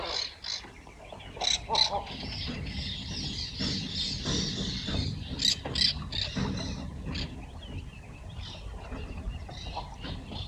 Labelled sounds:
White-winged Tern (Chlidonias leucopterus)
- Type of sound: call
- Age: adult
- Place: Dr JS Moroka Local Municipality (near Libangeni), Nkangala District Municipality, Mpumalanga, South Africa
- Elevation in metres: 950
- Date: 2024-01-04 08:30
- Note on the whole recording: Flock settling in roost with a few Whiskered Terns, Cormorants in background